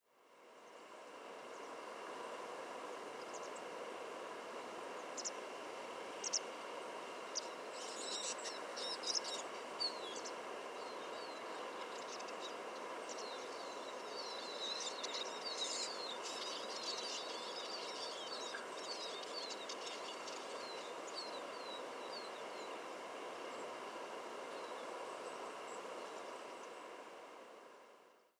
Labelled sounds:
Eurasian Siskin (Spinus spinus)
- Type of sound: call, flight call
- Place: Robertsfors Ö, Robertsfors Municipality, Västerbottens län, Sweden
- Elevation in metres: 0
- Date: 2023-09-29 08:30
- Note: Calls from flocks of diurnal migrants